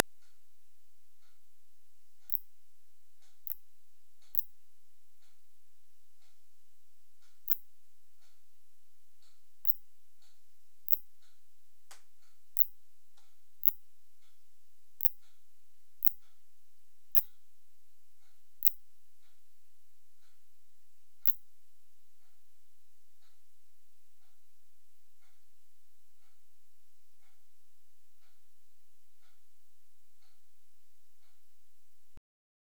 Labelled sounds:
Mediterranean Katydid (Phaneroptera nana)
- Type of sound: ? calling song
- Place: Baden-Württemberg, Heidelberg, 28 vii 2018, coll. Martina Heller, location:, Germany
- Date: 2018-08-01 05:49